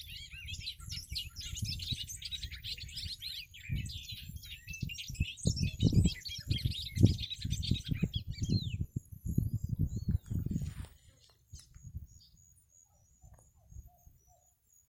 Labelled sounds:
Bobolink (Dolichonyx oryzivorus)